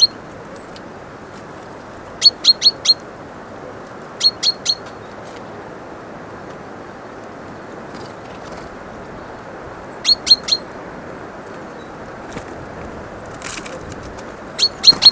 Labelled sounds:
Great Tit (Parus major)
- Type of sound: call